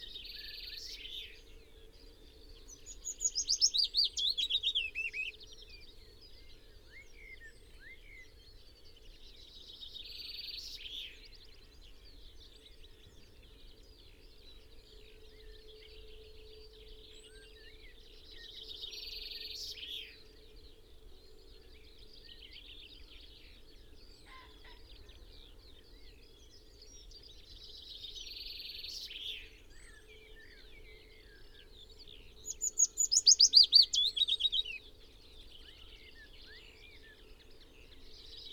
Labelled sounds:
Willow Warbler (Phylloscopus trochilus)
- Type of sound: song
- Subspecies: trochilus
- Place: Ryedale District, (near Helperthorpe), North Yorkshire, England, United Kingdom
- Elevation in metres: 80
- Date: 2019-06-03 04:53
- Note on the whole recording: Willow warbler song ... not filtered ... parabolic ... background noise ... the bird is in its nesting area ... it moves down a stalk to visit the nest in deep vegetation